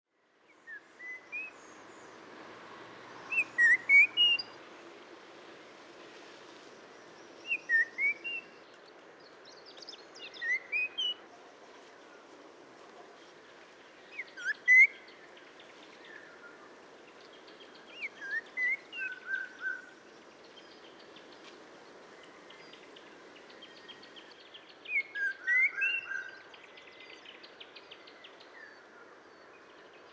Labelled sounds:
Lesser Vasa Parrot (Coracopsis nigra)
- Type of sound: call
- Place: Zombitse NP, Toliara Prov., Madagascar
- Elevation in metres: 800
- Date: 2015-11-04 09:13